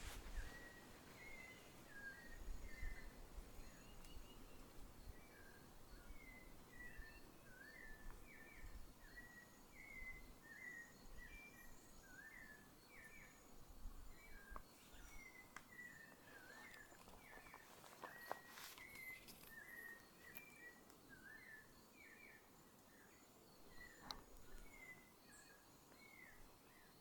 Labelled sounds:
White-necked Thrush (Turdus albicollis)
- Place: Morro do Chapéu, Bahia, Brazil
- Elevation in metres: 950
- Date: 2021-01-13 16:30